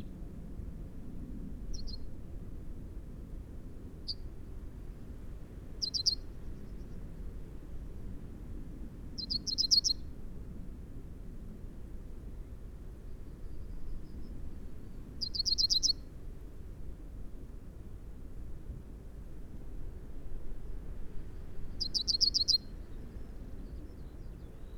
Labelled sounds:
Yellowhammer (Emberiza citrinella)